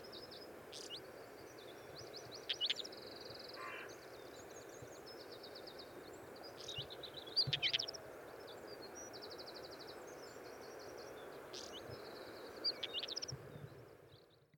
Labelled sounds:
Northern Wheatear (Oenanthe oenanthe)
- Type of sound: song